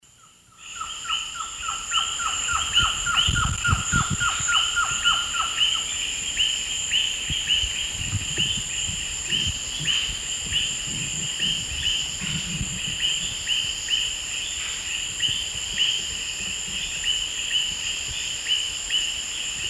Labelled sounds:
Green-backed Trogon (Trogon viridis)
- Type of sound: song
- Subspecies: viridis
- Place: Orellana: Laguna Añangu ('Napo Wildlife Center'), s-bank Río Napo, Ecuador
- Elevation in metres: 230
- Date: 1995-12-13 9:40